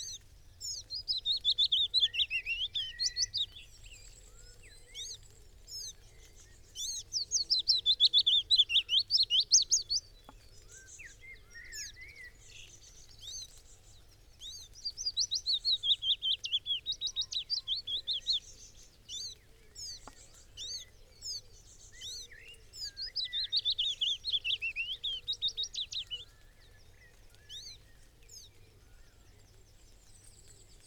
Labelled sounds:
Willow Warbler (Phylloscopus trochilus)